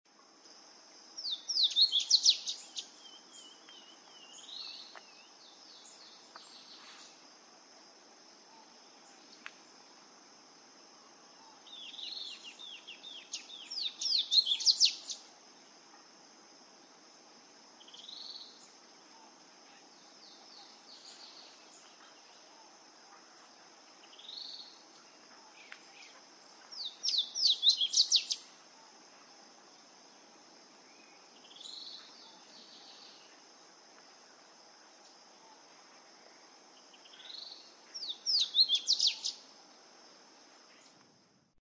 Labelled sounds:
Mangrove Warbler (Setophaga petechia)
- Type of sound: song
- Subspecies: erithachorides
- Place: Padre Ramos, Nicaragua
- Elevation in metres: 0